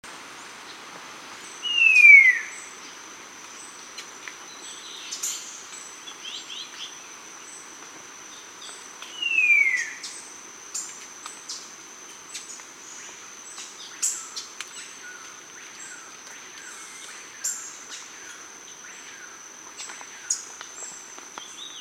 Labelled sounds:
Slaty-capped Shrike-Vireo (Vireolanius leucotis)
- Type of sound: song
- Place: Serra dos Carajás. Road to Salobo, Brazil
- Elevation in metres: 700
- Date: 2002-02-03 08:14